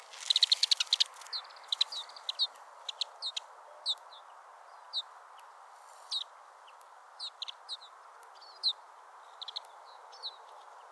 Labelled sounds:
Lapland Longspur (Calcarius lapponicus)
- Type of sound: flight call
- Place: Degernäs, Umeå, Västerbottens län, Sweden
- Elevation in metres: 10
- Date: 2018-08-31 07:00